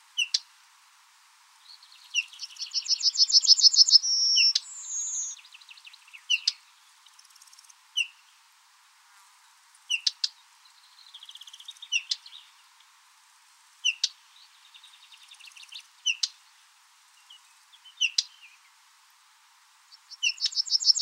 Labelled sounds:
Whinchat (Saxicola rubetra)
- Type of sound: call